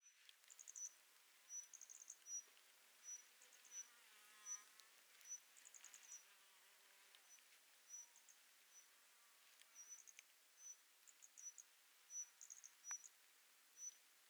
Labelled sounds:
Blue-capped Redstart (Phoenicurus coeruleocephala)
- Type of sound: call
- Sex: female, male
- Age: adult
- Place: Zaamin Ultra (near Myk), Zaamin District, Jizzakh Region, Uzbekistan
- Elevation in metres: 2500
- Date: 2021-06-17 10:08